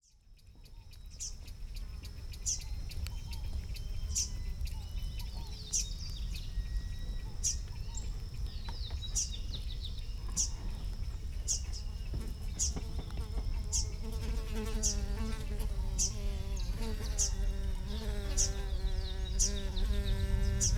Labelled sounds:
Yellow-bellied Seedeater (Sporophila nigricollis)
- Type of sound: song
- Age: adult, juvenile
- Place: Brasília, Distrito Federal, Brazil
- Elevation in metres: 950
- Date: 2024-02-24 09:03
- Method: in the hand
- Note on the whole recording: Cerrado, mata seca, pasto em fazenda de gado Ave bem jovenzinha, pousada o tempo todo em um galho próximo. Nenhum adulto por perto